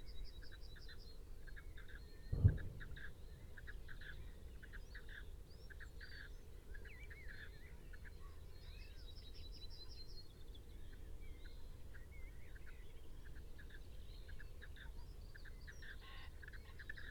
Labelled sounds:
Red-legged Partridge (Alectoris rufa)
- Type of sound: call